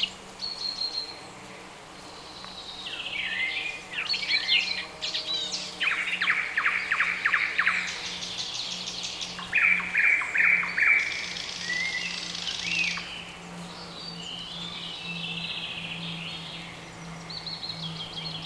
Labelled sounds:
Garden Warbler (Sylvia borin)
- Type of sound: song